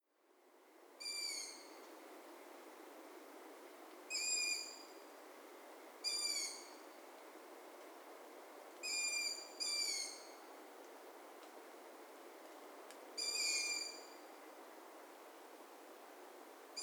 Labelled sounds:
Long-eared Owl (Asio otus)
- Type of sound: begging call
- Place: Tychy, Tychy, Śląskie, Poland
- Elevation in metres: 240
- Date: 2020-06-05 00:20